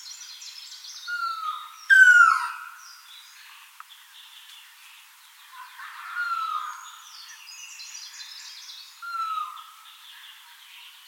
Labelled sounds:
Red-breasted Coua (Coua serriana)
- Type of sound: call